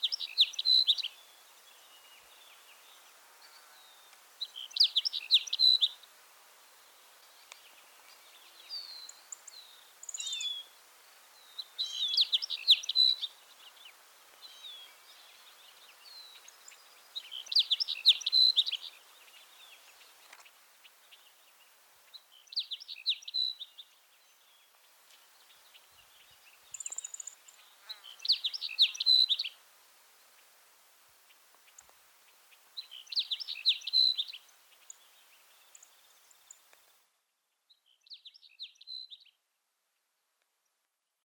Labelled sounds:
Bell's Sparrow (Artemisiospiza belli)
- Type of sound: song